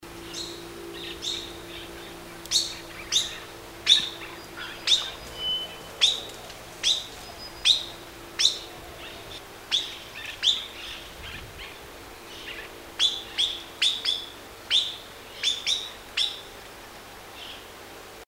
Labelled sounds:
Melodious Blackbird (Dives dives)
- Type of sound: call, flight call
- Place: La Ensenada, Costa Rica
- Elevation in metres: 10
- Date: 2014-01-16 14:00